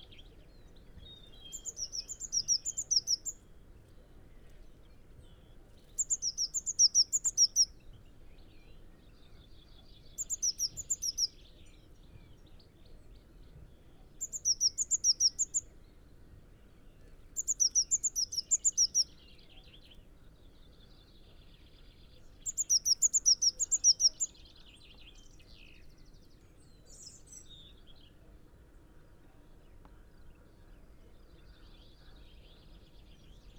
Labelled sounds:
European Robin (Erithacus rubecula)
- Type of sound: song